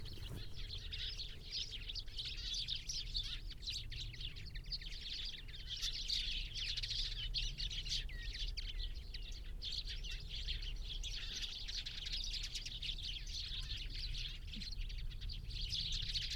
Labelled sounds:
Eurasian Tree Sparrow (Passer montanus)
- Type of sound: call
- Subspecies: montanus
- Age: adult
- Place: Ryedale District, (near West Lutton), North Yorkshire, England, United Kingdom
- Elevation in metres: 100
- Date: 2020-10-05 07:22